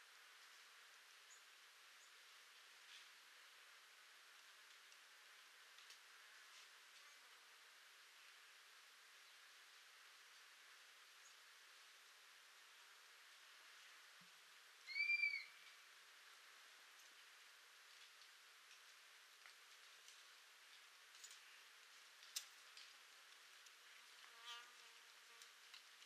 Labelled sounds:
Dusky-capped Flycatcher (Myiarchus tuberculifer)
- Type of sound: call